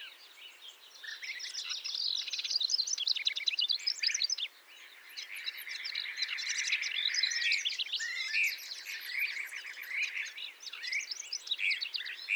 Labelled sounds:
House Wren (Troglodytes aedon)